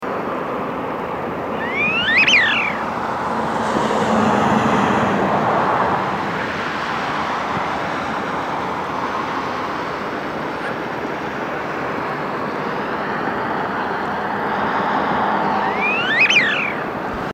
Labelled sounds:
Chiloe Wigeon (Mareca sibilatrix)
- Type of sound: call
- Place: Puerto Natales, XII Region, Chile
- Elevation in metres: 0
- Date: 2020-01-10 07:00